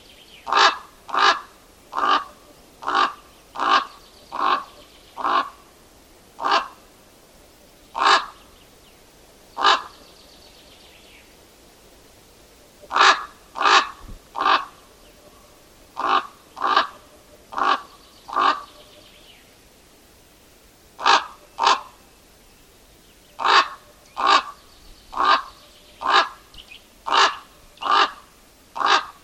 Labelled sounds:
Northern Raven (Corvus corax)
- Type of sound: call